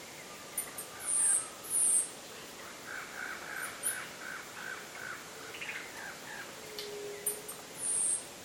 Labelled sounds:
Pectoral Sparrow (Arremon taciturnus)
- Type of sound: song
- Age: adult
- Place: Taquaral de Goiás, Taquaral de Goiás, Goiás, Brazil
- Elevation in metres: 750
- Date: 2022-07-24 7:13